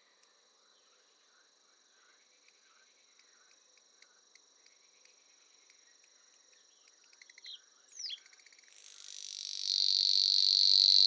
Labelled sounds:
Savi's Warbler (Locustella luscinioides)